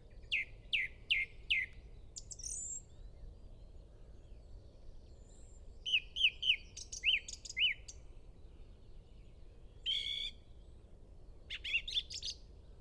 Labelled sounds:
Song Thrush (Turdus philomelos)
- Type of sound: song